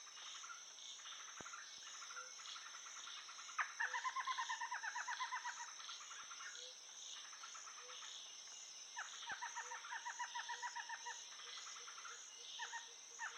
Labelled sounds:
Western Nicator (Nicator chloris)
- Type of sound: call
- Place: Wulki Farm, Careysburg, Montserrado, Liberia
- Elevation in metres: 30
- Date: 2015-08-24 07:30
- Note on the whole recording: Not 100% certain about id (no visual confirmation)